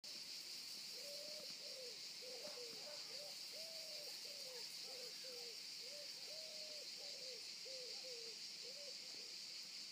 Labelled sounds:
Common Wood Pigeon (Columba palumbus)
- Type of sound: song
- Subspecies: palumbus
- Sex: male
- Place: Spoleto, Provincia di Perugia, Umbria, Italy
- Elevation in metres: 600
- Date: 2016-07-11 14:00
- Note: Bird singing from the wood